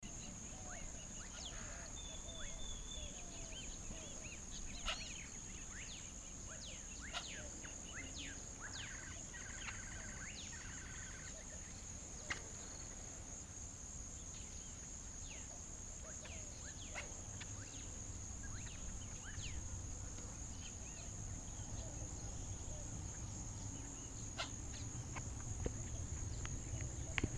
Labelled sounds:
Giant Cowbird (Molothrus oryzivorus)
- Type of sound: call
- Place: Limones, Olancho, Honduras
- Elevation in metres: 800
- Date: 2015-12-18 07:30